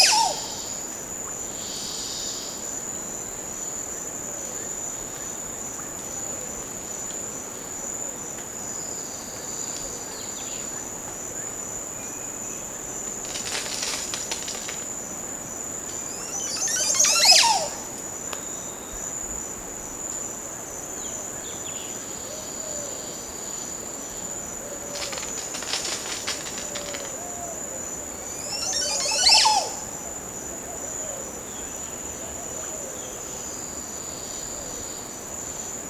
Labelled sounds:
Montezuma Oropendola (Psarocolius montezuma)